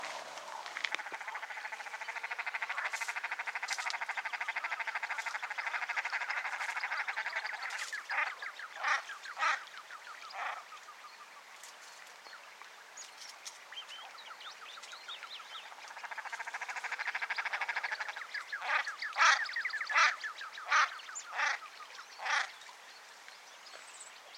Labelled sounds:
Common Shelduck (Tadorna tadorna)
- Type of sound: song
- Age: adult
- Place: Réserve Ornithologique Du Teich (near Le Teich), Gironde, Nouvelle-Aquitaine, France
- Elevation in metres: 0
- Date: 2024-03-23 12:00